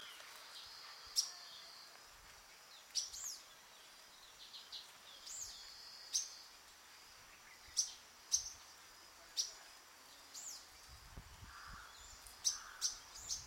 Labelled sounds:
Thick-billed Flowerpecker (Dicaeum agile)
- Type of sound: call
- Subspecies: agile
- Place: Sinhgad Payatha (near Aatekar Vasti), Pune, Maharashtra, India
- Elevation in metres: 700
- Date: 2015-10-21 08:30